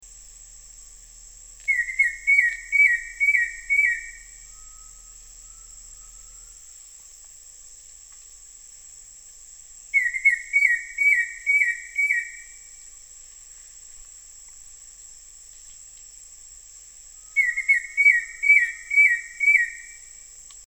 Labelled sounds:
White-shouldered Antbird (Percnostola melanoceps)
- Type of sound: song
- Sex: male
- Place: Mâncio Lima, State of Acre, Brazil
- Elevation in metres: 220
- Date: 2019-05-14 14:30